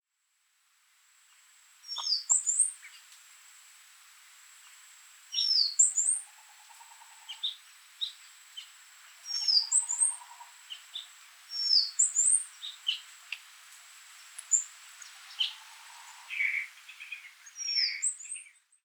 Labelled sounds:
Red-cheeked Cordon-bleu (Uraeginthus bengalus)
- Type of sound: call
- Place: Marakissa River Camp, Gambia
- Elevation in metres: 0
- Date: 2021-11-28 11:44